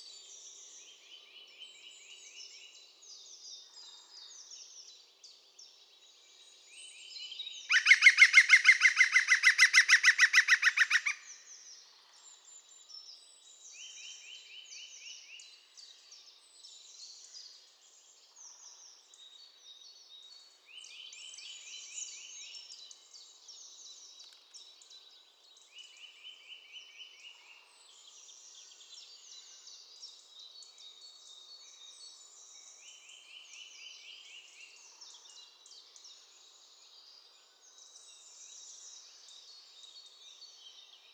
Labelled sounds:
European Green Woodpecker (Picus viridis)